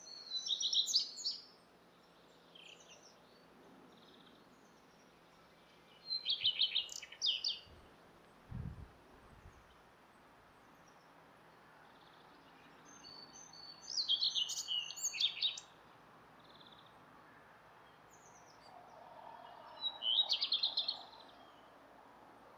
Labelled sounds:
Common Redstart (Phoenicurus phoenicurus)
- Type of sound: song
- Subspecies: phoenicurus
- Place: Norderney Flugplatz (near Norderney), Niedersachsen, Germany
- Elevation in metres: 0
- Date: 2018-05-12 12:10